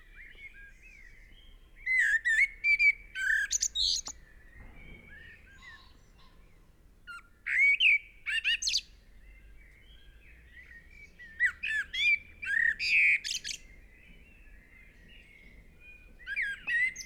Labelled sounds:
Common Blackbird (Turdus merula)
- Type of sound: song